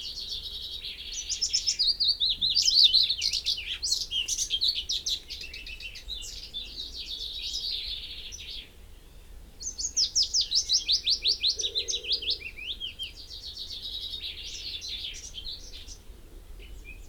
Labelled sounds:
Common Whitethroat (Curruca communis)
- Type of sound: song